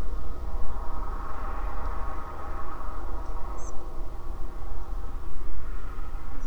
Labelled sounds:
Tree Pipit (Anthus trivialis)
- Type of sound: nocturnal flight call
- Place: Rosslare Harbour, Wexford, County Wexford, Ireland
- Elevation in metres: 20
- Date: 2023-08-22 23:30